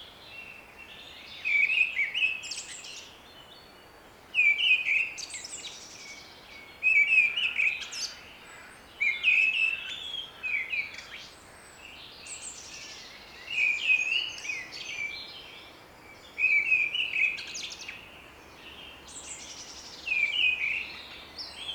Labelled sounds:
Mistle Thrush (Turdus viscivorus)
- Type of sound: song